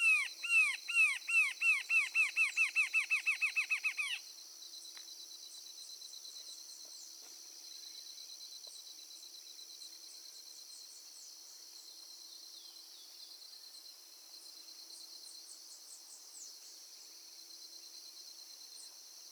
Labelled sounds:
Rufous-capped Antshrike (Thamnophilus ruficapillus)
- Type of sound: song